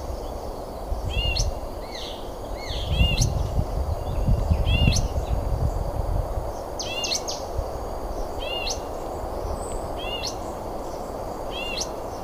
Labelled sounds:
Olive Bulbul (Iole viridescens)
- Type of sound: call